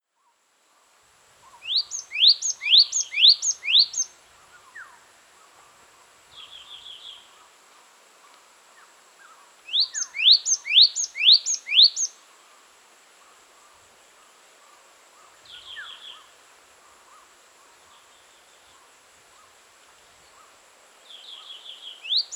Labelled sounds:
Japanese Tit (Parus minor)
- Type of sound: song
- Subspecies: nubicolus
- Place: Doi Lang West Slope, Doi Pha Hom Pok National Park, Fang, Chiang Mai, Thailand
- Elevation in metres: 1700
- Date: 2019-02-24 10:40
- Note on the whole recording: Same individual as XC464207 & XC464210